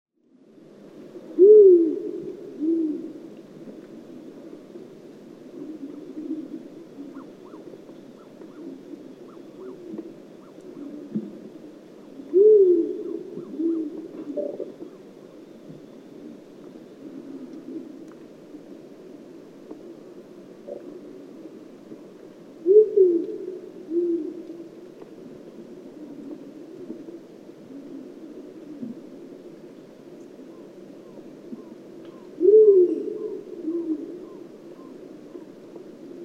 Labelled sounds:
Spotted Eagle-Owl (Bubo africanus)
- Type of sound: song
- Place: Mutinondo Wilderness area, Northern Province, Zambia
- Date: 2016-09-13 05:00